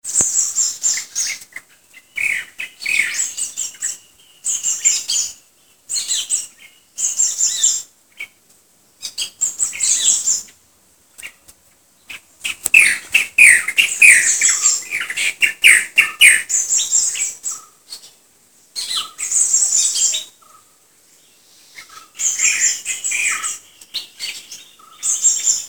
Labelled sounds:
Bronzed Drongo (Dicrurus aeneus)
- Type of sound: call, song
- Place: Mollem, Bhagwan mahavir WLS Goa, India
- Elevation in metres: 100
- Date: 2016-02-13 09:30